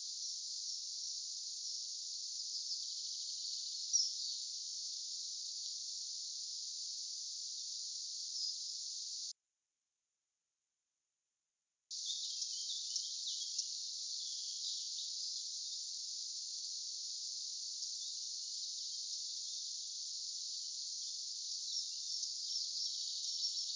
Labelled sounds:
Common Kingfisher (Alcedo atthis)
- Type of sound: call